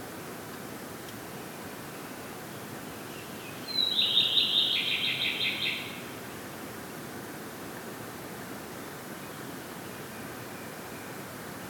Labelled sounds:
Common Redstart (Phoenicurus phoenicurus)
- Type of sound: song